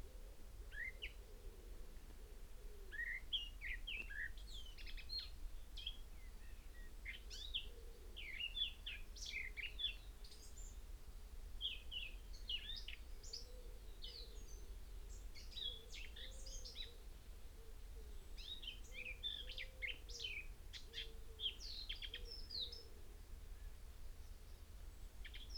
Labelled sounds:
Eurasian Blackcap (Sylvia atricapilla)
- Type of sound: song